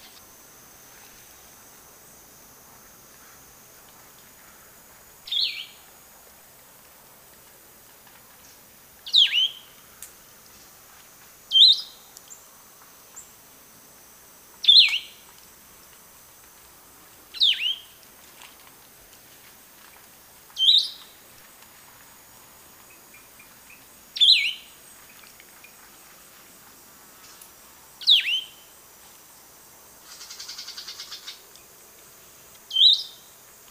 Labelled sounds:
Blue-headed Vireo (Vireo solitarius)